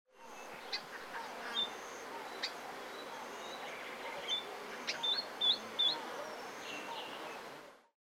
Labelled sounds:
Red-billed Firefinch (Lagonosticta senegala)
- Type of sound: call
- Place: Sof Omar, Ethiopia
- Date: 2015-12-11 15:00